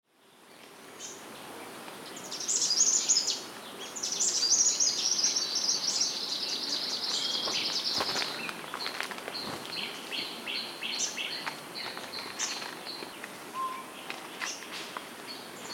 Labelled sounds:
Northern Double-collared Sunbird (Cinnyris reichenowi)
- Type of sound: song
- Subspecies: reichenowi
- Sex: male
- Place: Gwassi Hills, Kenya
- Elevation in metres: 2200
- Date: 2015-10-28 10:20